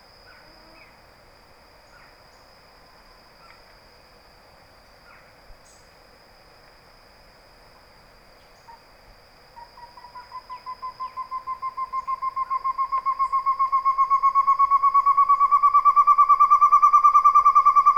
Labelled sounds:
Short-tailed Antthrush (Chamaeza campanisona)
- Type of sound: song